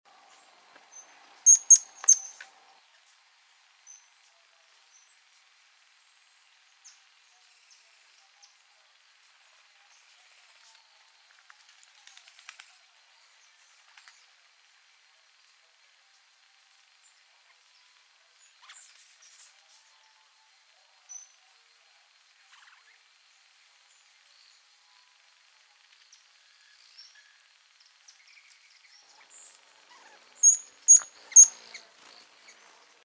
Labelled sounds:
Blue-throated Mountaingem (Lampornis clemenciae)
- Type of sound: call
- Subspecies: bessophilus
- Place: Portal, Arizona, United States
- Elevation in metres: 1400
- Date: 2012-08-27 18:13
- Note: given from a perch near a food source, seemingly given as a warning to other birds not to come to the feeder